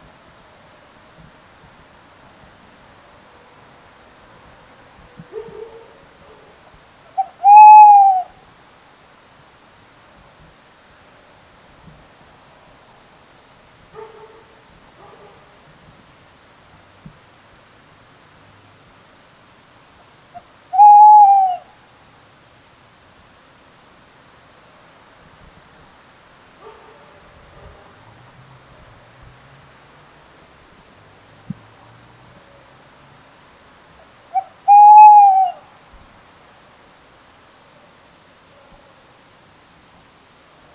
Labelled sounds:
Tawny Owl (Strix aluco)
- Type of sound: call